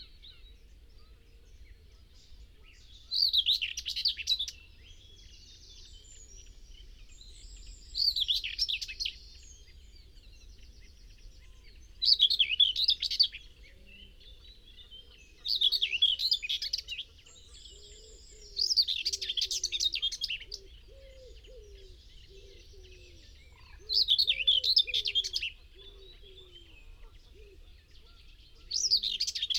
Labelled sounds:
Common Whitethroat (Curruca communis)
- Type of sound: song